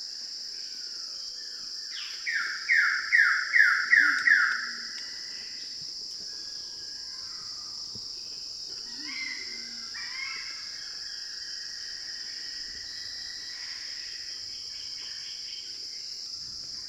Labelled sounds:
Wilson's Bird-of-paradise (Diphyllodes respublica)
- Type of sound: song